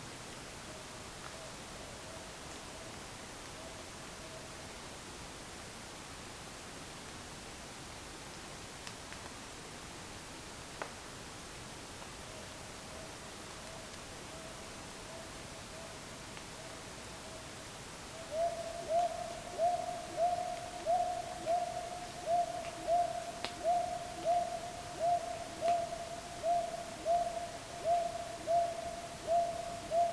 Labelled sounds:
Northern Boobook (Ninox japonica)
- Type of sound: song